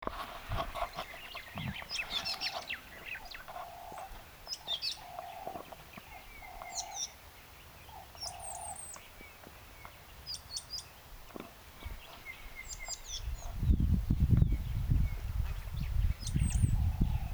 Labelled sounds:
Fiscal Flycatcher (Melaenornis silens)
- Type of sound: call
- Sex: male
- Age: adult
- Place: Biddulphsberg, Senekal, Free State, South Africa
- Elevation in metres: 1600
- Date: 2021-08-26 17:30